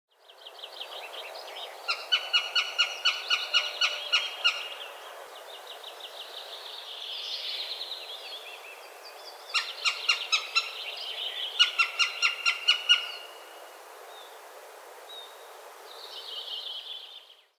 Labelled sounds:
Northern Goshawk (Accipiter gentilis)
- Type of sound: song
- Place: Ruotila, Kouvola, Kymenlaakso, Finland
- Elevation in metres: 40
- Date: 2017-05-24 21:10